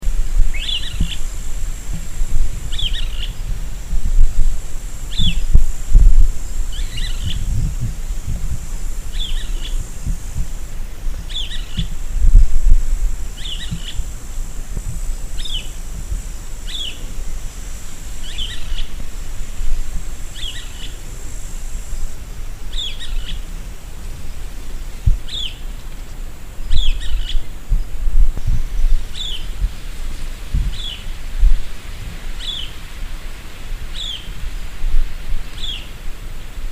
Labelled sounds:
Boat-billed Flycatcher (Megarynchus pitangua)
- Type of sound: call
- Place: Passo de Camaragibe, Alagoas, Brazil
- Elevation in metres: 10
- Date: 2011-06-13 10:00
- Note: variation similar to Myiodynastes maculatus